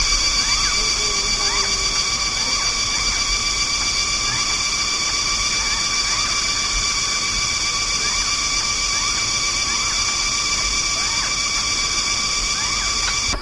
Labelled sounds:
Grey Laughingthrush (Garrulax maesi)
- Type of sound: call
- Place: Tam Dao, Vietnam
- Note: Previously published on AVoCet as AV5137. Certainty: slightly less than 100%. ID determined by: not specifically indicated; recordist normally sees birds recorded and indicates if any question. GPS: xeno-canto. Recorded October 14-19, 1997